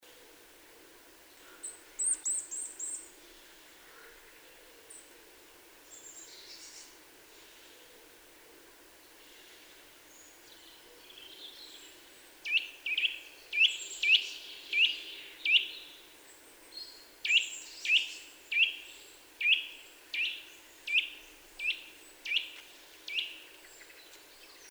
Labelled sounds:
Eurasian Nuthatch (Sitta europaea)
- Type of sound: call
- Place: Northaw, Herts, United Kingdom
- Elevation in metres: 120
- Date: 2013-04-07 09:15